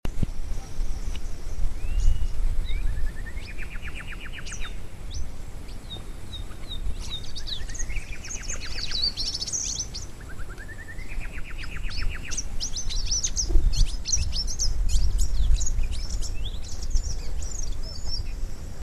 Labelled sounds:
Pin-tailed Whydah (Vidua macroura)
- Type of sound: Song
- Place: Gatamaiyo Forest Reserve, North of Nairobi, Kenya
- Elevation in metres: 2380
- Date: 2011-12-10